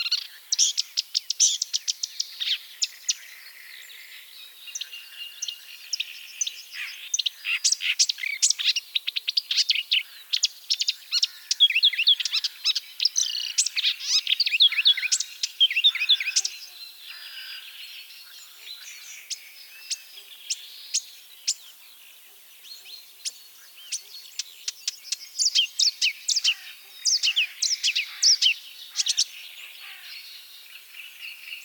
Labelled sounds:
Marsh Warbler (Acrocephalus palustris)
- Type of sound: song